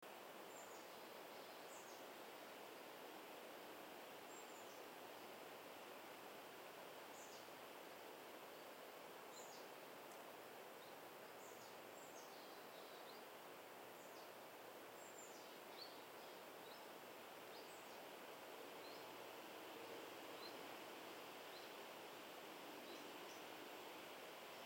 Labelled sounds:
Marsh Tit (Poecile palustris)
- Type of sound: call
- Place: Bobingen / Schwettinger -in Bayern, Germany
- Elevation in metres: 516
- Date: 2019-09-02 08:30